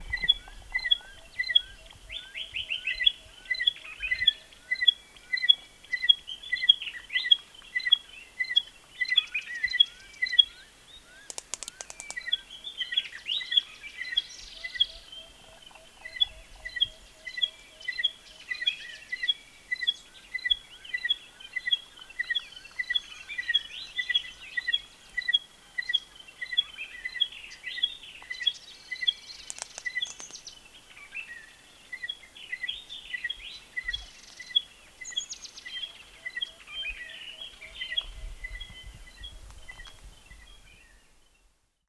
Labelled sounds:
Barred Wren-Warbler (Calamonastes fasciolatus)
- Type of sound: song
- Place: Erongo Region, Namibia
- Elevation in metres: 1200
- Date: 2018-11-04 06:30